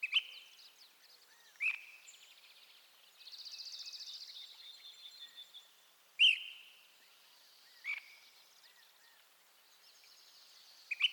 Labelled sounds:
Ash-throated Flycatcher (Myiarchus cinerascens)
- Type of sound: call